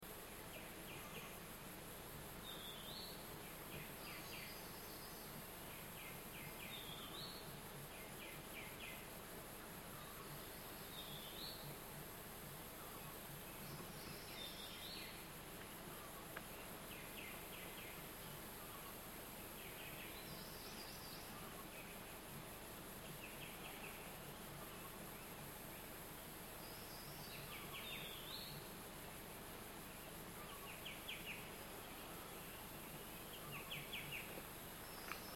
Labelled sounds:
Blyth's Shrike-babbler (Pteruthius aeralatus)
- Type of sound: call
- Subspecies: annamensis
- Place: Bach Ma National Park, Vietnam
- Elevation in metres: 1000
- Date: 2016-01-15 06:30
- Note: A bird calling from garden trees near the summit of a mountain. Other species can be heard calling but i can't identify them